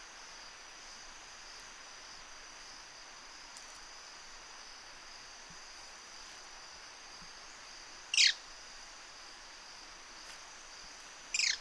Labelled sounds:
Orange-collared Manakin (Manacus aurantiacus)
- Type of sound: call